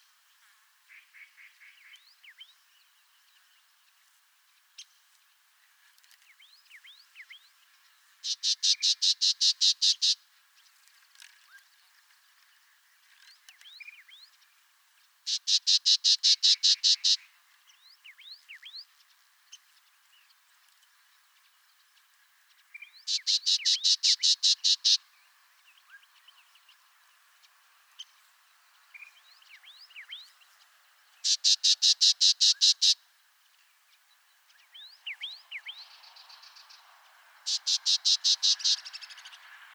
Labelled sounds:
Black-tailed Gnatcatcher (Polioptila melanura)
- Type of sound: song